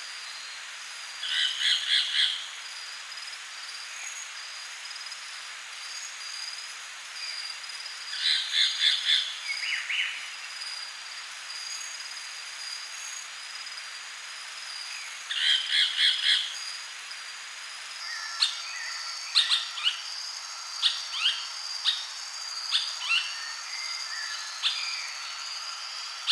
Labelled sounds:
Pernambuco Foliage-gleaner (Automolus lammi)